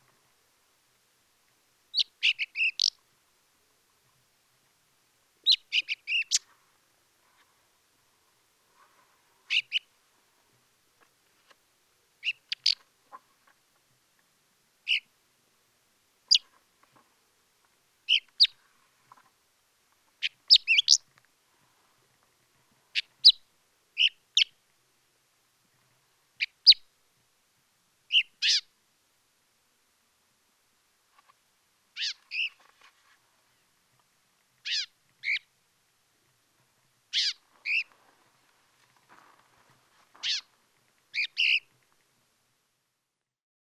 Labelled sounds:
Sabota Lark (Calendulauda sabota)
- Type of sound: song